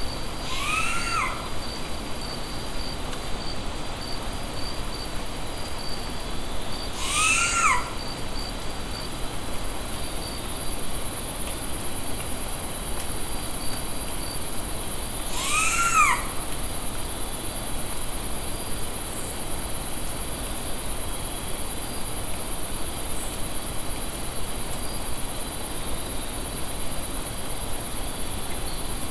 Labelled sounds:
Black-and-white Owl (Strix nigrolineata)
- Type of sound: call